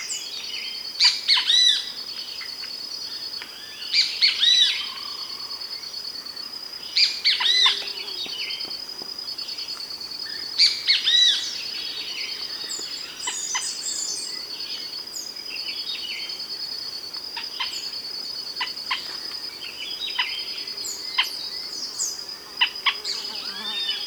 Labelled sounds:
Pinto's Spinetail (Synallaxis infuscata)
- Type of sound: song